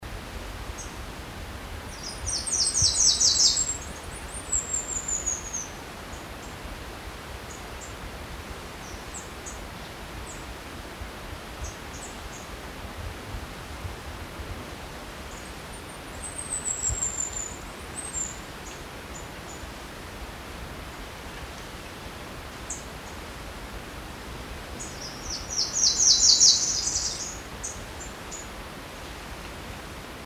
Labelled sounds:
Slate-throated Whitestart (Myioborus miniatus)
- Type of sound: song
- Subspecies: verticalis
- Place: Zamora-Chinchipe: Filo de Chumbiriatza, tepui 4.5 km SW Las Orchideas, above "Cabañas Yankuam", Nangaritza Valley, Ecuador
- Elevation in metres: 1550
- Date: 2007-04-08 09:30